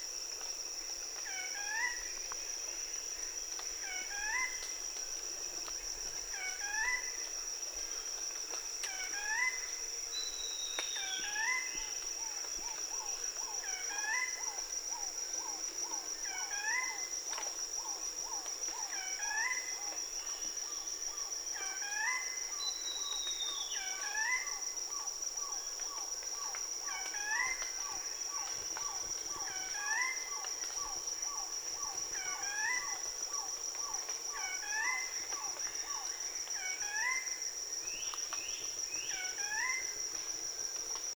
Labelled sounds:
Ruddy Foliage-gleaner (Clibanornis rubiginosus)
- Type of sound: song